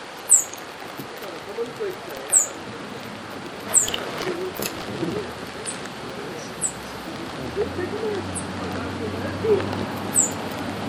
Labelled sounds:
Green-headed Tanager (Tangara seledon)
- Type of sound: song
- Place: Sede Ornithos, Morretes, Paraná, Brazil
- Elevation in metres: 20
- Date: 2019-04-17 11:23